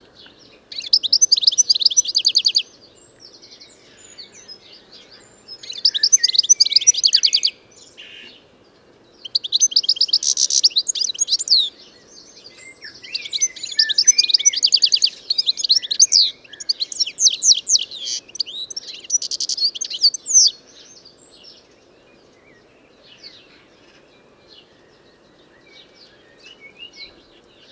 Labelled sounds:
European Goldfinch (Carduelis carduelis)
- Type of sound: song
- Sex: male
- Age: adult
- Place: Great Britain (near Saint Mellons), Cardiff, Wales, United Kingdom
- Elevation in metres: 10
- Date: 2023-07-17 13:35